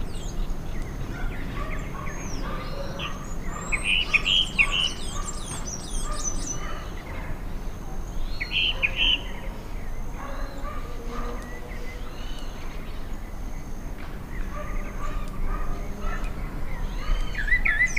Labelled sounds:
Tropical Mockingbird (Mimus gilvus)
- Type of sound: song